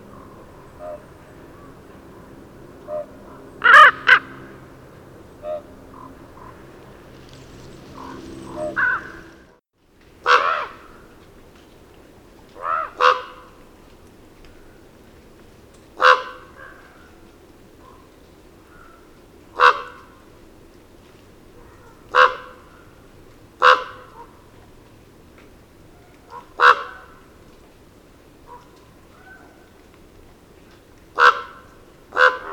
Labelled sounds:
Northern Raven (Corvus corax)
- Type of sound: call